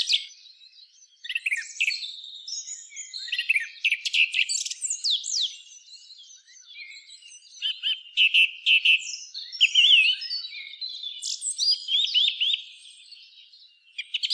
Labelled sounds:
Song Thrush (Turdus philomelos)
- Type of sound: song